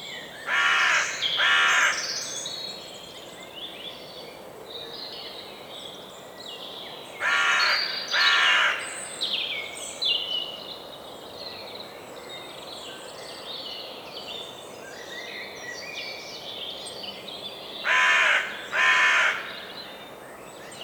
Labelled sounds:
Carrion Crow (Corvus corone)
- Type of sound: call